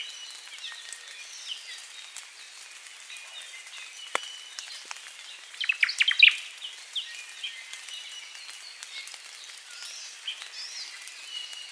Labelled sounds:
Omao (Myadestes obscurus)
- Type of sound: song